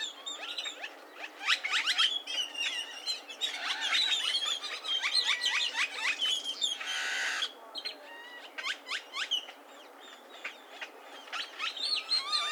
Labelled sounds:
Great-tailed Grackle (Quiscalus mexicanus)